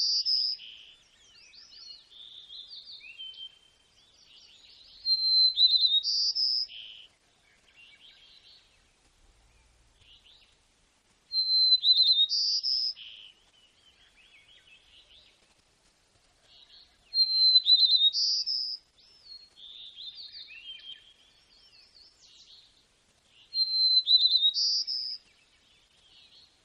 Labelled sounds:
White-crowned Sparrow (Zonotrichia leucophrys)
- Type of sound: song